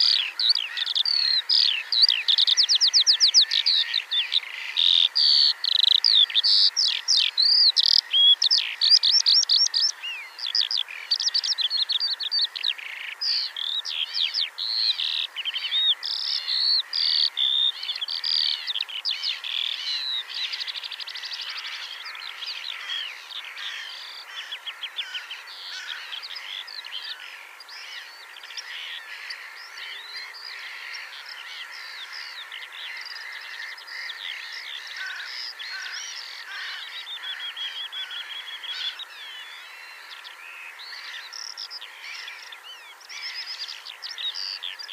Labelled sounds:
Eurasian Skylark (Alauda arvensis)
- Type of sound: song